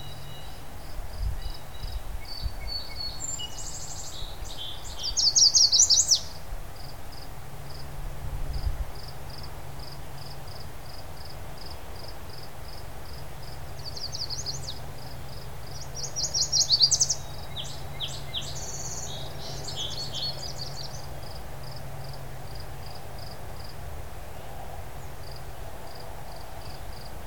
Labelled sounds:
Chestnut-sided Warbler (Setophaga pensylvanica)
- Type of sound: song